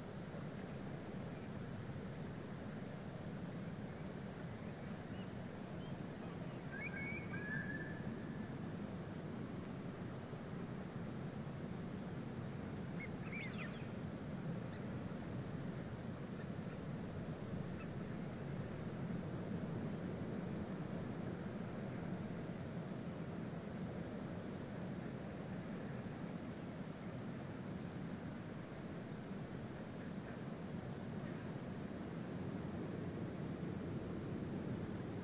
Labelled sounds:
Redwing (Turdus iliacus)
- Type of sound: nocturnal flight call